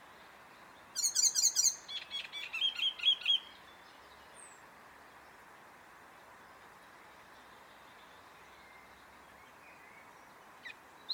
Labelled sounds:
Icterine Warbler (Hippolais icterina)
- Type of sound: song